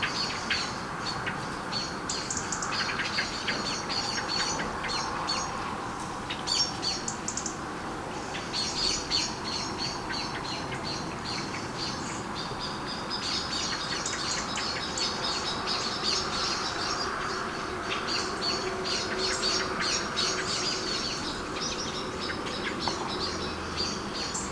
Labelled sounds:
Common Blackbird (Turdus merula)
- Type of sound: alarm call